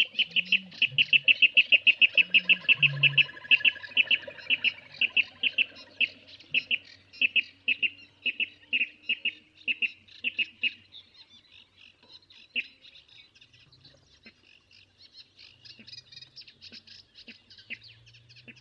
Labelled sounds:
Water Rail (Rallus aquaticus)